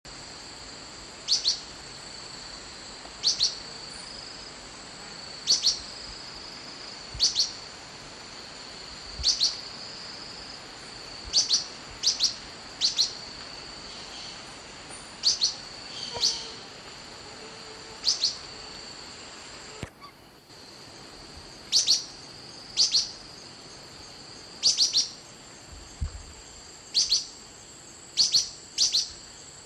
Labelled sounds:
Spot-backed Antbird (Hylophylax naevius)
- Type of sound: call
- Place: 2km from Nanay River, near Mishana, Peru
- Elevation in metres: 100
- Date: 2006-01-24